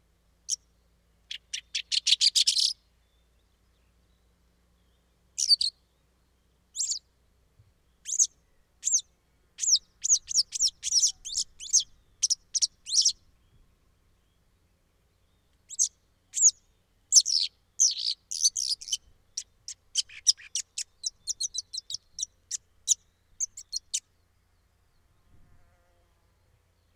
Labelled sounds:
Red-backed Shrike (Lanius collurio)
- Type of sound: song